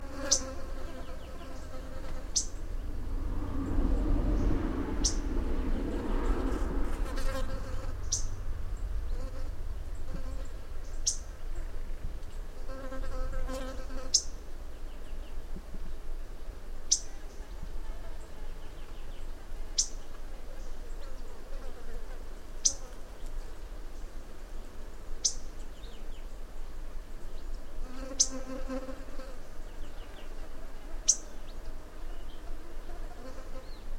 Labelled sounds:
Cabanis's Seedeater (Amaurospiza concolor)
- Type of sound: call
- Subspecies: relicta
- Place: Ayutla, Izúcar de Matamoros, Puebla, Mexico
- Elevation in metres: 1500
- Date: 2016-08-12 14:30